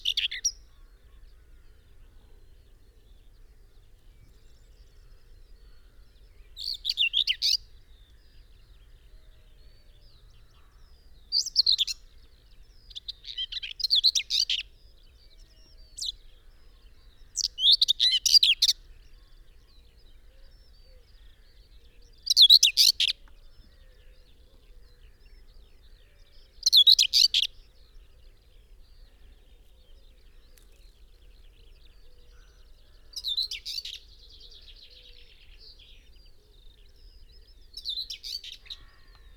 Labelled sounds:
Common Whitethroat (Curruca communis)
- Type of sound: song
- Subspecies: communis
- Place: Ryedale District (near West Lutton), North Yorkshire, England, United Kingdom
- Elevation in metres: 150
- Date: 2018-05-09 05:38